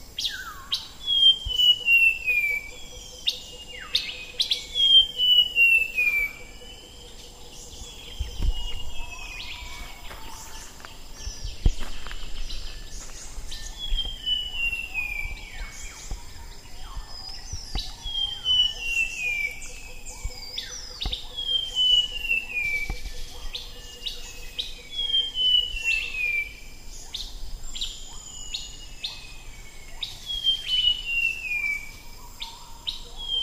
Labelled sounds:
Moustached Babbler (Malacopteron magnirostre)
- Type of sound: song